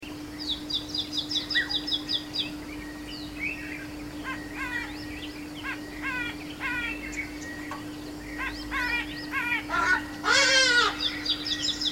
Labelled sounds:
Yellow-bellied Greenbul (Chlorocichla flaviventris)
- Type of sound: call
- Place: Chiredzi, Masvingo Province, Zimbabwe
- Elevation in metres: 300
- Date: 2019-12-08 04:30